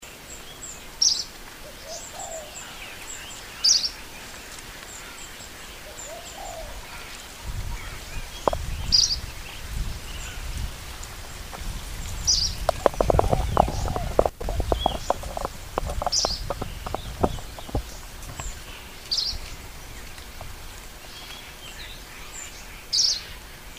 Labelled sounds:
Two-barred Warbler (Phylloscopus plumbeitarsus)
- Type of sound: call
- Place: Western Siem Pang area 2, Cambodia
- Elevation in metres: 70
- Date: 2011-02-16 08:00
- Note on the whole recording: sometimes split as Two-barred Warbler. This bird not seen